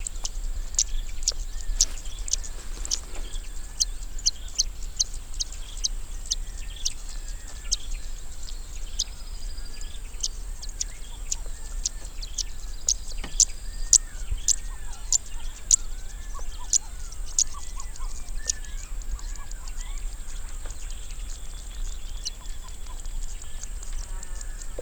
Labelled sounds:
Madagascar Cisticola (Cisticola cherina)
- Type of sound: song
- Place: Bemanevika, Bealanana District, Mahajanga Province, Madagascar
- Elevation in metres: 1600
- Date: 2020-12-04 07:30